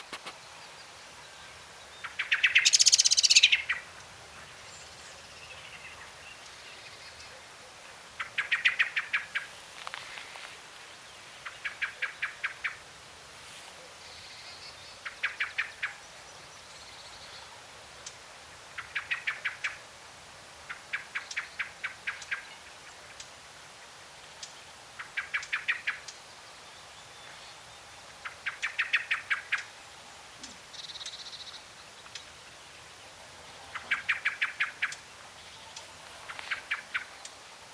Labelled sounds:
Common Blackbird (Turdus merula)
- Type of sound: call
- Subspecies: merula
- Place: Ajloun, Ajlun Qasabah District, Ajloun Governorate, Jordan
- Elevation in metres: 750
- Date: 2022-04-19 06:30